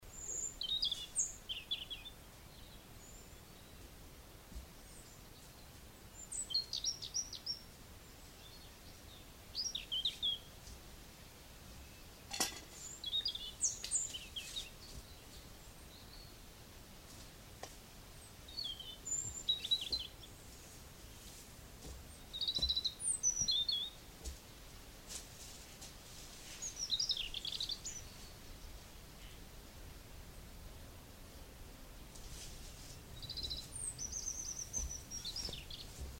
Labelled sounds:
European Robin (Erithacus rubecula)
- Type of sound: song
- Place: Ervedal, Avis, Portalegre, Portugal
- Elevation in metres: 200
- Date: 2015-10-10 08:00